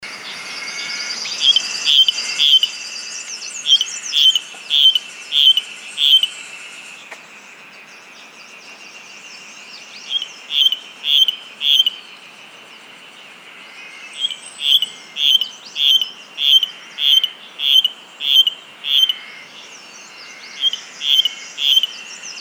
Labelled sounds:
Sichuan Bush Warbler (Locustella chengi)
- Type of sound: song
- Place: Longcanggou, Yingjing, Sichuan, China
- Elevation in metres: 1800
- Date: 2014-05-31 13:04